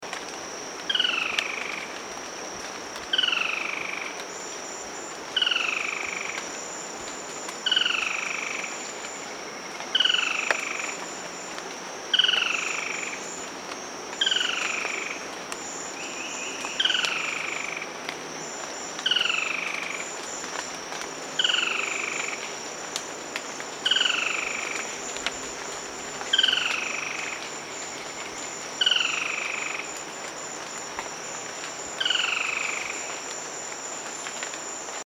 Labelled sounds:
Olive-backed Foliage-gleaner (Automolus infuscatus)
- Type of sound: call
- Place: 5km north of Pres. Figueiredo, AM, Brazil
- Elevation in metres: 90
- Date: 2019-08-15 06:00